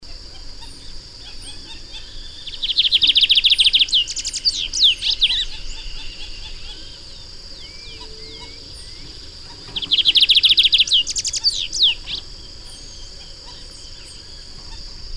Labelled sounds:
Lined Seedeater (Sporophila lineola)
- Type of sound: song
- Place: Cunha. Sítio Paraitinga, Brazil
- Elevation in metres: 850
- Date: 2006-01-02 05:58
- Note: Farmland, with river and marsh